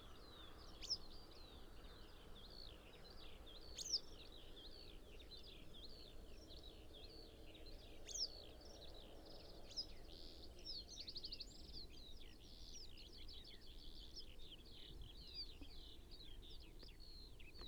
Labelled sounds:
Western Yellow Wagtail (Motacilla flava)